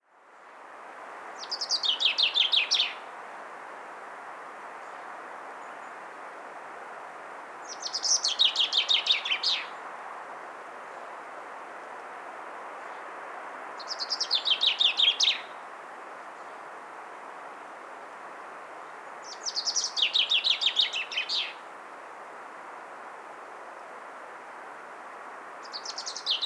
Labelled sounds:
Common Chaffinch (Fringilla coelebs)
- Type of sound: song
- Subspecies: coelebs
- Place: Mercantour National Park (near Breil-sur-Roya), Alpes-Maritimes, Provence-Alpes-Côte d'Azur, France
- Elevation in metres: 600
- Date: 2015-04-05 07:30
- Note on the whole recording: Same bird as XC234916 High-pass filter (1750Hz, 6dB)